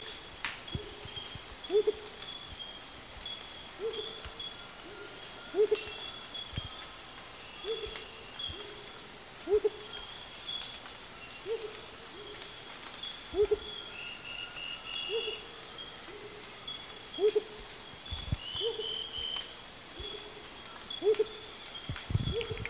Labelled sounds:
Amazonian Motmot (Momotus momota)
- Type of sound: song
- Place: Lower Rio Caura area, Bolivar, Venezuela
- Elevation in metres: 50
- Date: 1993-10-30
- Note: ID certainty 100%. (Archiv. tape 5 side A track 13 seq. B)